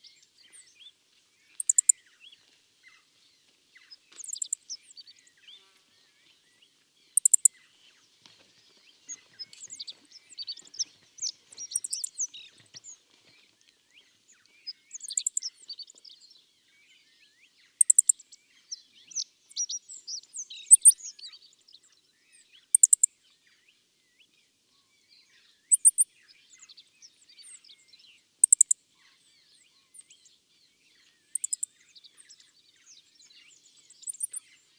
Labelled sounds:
Godlewski's Bunting (Emberiza godlewskii)
- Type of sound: call
- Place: Dry mountains around Xining, Qinghai, China
- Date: 2019-07-05 07:00